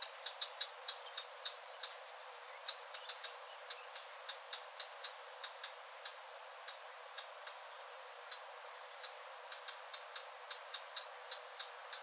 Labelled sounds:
Eurasian Blackcap (Sylvia atricapilla)
- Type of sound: alarm call